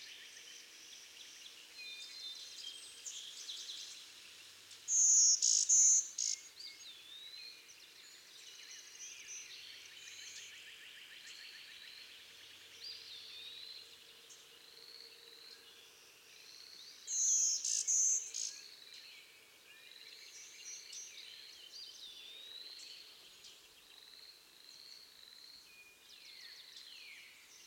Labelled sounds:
Blue-winged Warbler (Vermivora cyanoptera)
- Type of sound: aberrant song